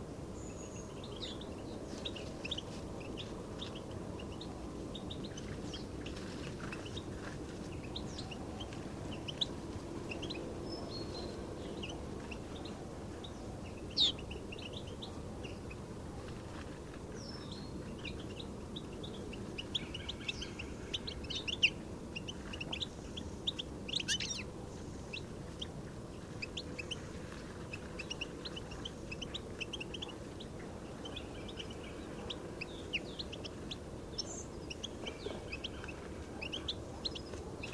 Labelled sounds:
European Goldfinch (Carduelis carduelis)
- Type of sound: call